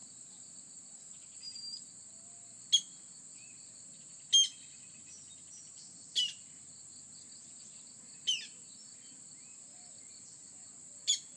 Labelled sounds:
Virginia Rail (Rallus limicola)